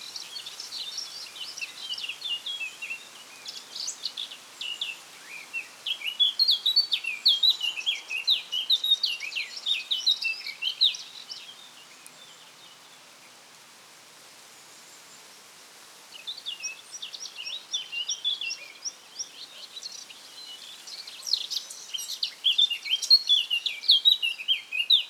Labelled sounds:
Eurasian Blackcap (Sylvia atricapilla)
- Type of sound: song